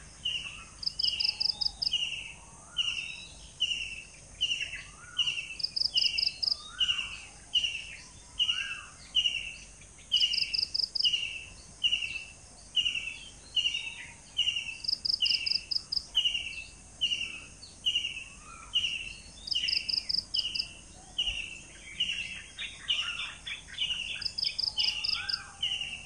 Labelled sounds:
White-throated Kingfisher (Halcyon smyrnensis)